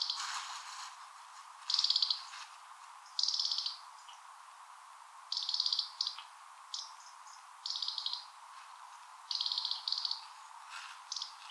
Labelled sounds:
Red-breasted Flycatcher (Ficedula parva)
- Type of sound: call